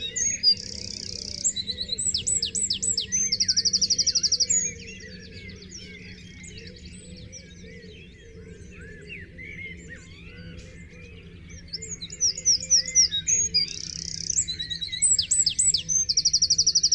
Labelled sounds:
Eurasian Wren (Troglodytes troglodytes)
- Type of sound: song